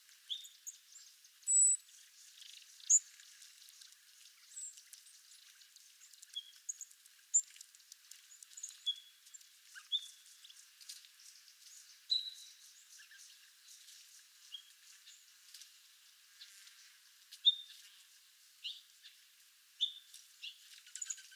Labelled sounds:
Abert's Towhee (Melozone aberti)
- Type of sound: call